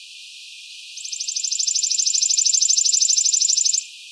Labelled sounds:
Chipping Sparrow (Spizella passerina)
- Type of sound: song
- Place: Algonquin Provincial Park, Ontario, Canada